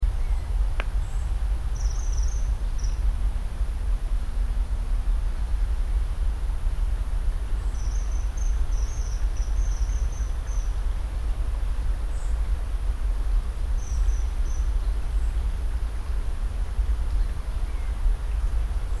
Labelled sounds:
Common Kingfisher (Alcedo atthis)
- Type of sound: call
- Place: Levico Terme, Provincia di Trento, Trentino-Alto Adige, Italy
- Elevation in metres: 460
- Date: 2018-09-09 09:10